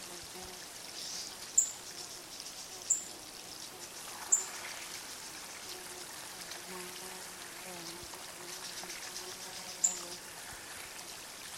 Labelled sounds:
Blue-cheeked Flowerpecker (Dicaeum maugei)
- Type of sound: call
- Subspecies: maugei
- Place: Lakawahi area, southern peninsula, Romang Island, Indonesia
- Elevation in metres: 300
- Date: 2010-10-19 09:30